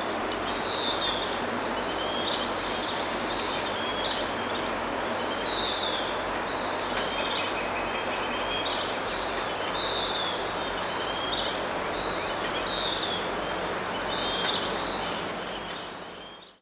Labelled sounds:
Western Wood Pewee (Contopus sordidulus)
- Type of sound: song